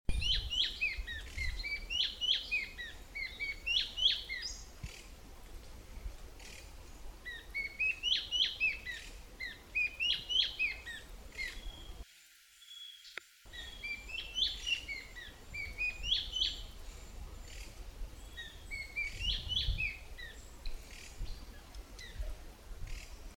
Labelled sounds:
Amazonian Streaked Antwren (Myrmotherula multostriata)
- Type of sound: song
- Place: Carajás National Park - Canaã dos Carajás - Pará - Brasíl, Brazil
- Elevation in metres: 170
- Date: 2017-04-08 11:30